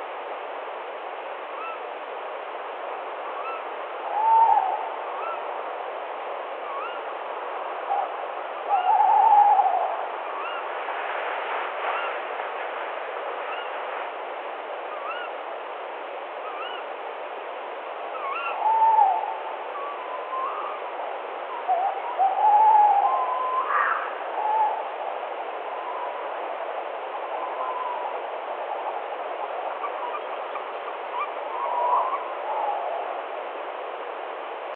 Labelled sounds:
Tawny Owl (Strix aluco)